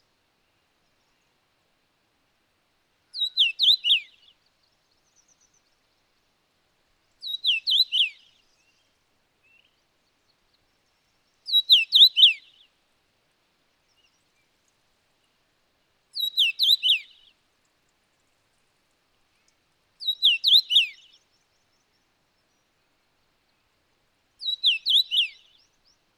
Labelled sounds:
Common Rosefinch (Carpodacus erythrinus)